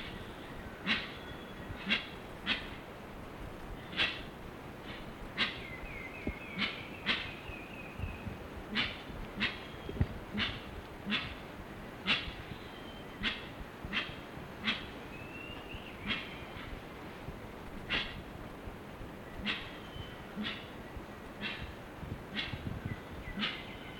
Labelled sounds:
Grey-winged Trumpeter (Psophia crepitans)